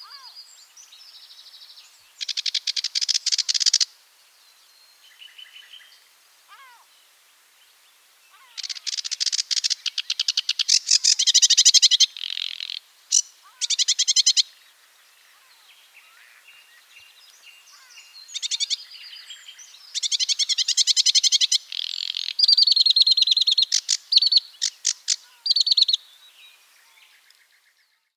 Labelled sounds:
Sedge Warbler (Acrocephalus schoenobaenus)
- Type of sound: song